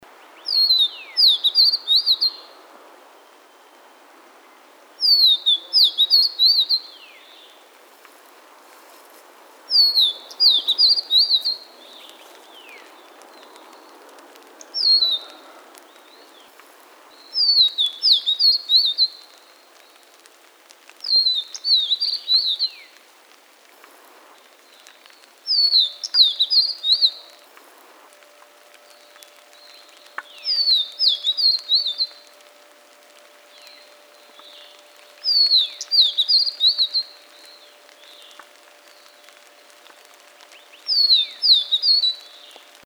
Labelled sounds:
Taiwan Vivid Niltava (Niltava vivida)
- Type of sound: song
- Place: Dasyeushan Forest Reserve (upper section), Taiwan
- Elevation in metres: 1500
- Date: 2014-05-30 12:55